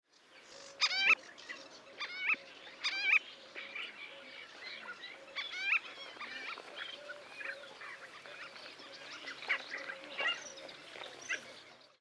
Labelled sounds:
White-tailed Lapwing (Vanellus leucurus)
- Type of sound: call
- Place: Ali Zaghifar, Dezful Khuzestan Province, Iran
- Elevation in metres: 140
- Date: 2017-04-13 10:15